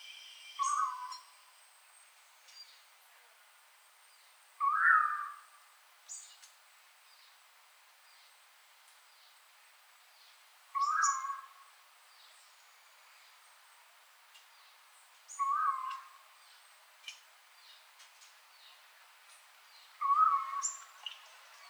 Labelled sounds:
Screaming Piha (Lipaugus vociferans)
- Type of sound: call
- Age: adult
- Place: Sadiri Lodge, Bolivia
- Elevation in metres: 900
- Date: 2023-11-07 14:50
- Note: quiet calls on a hot afternoon without much song